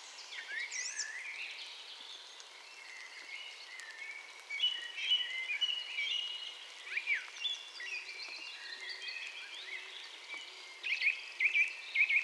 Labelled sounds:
Song Thrush (Turdus philomelos)
- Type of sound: song